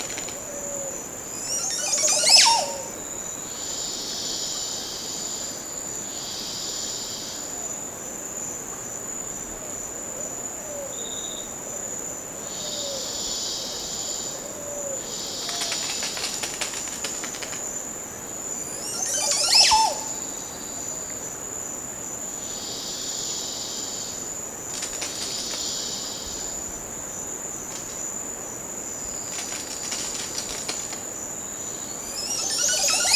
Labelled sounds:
Montezuma Oropendola (Psarocolius montezuma)